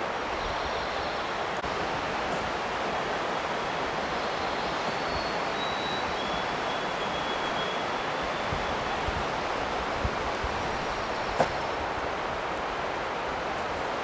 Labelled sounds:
White-throated Sparrow (Zonotrichia albicollis)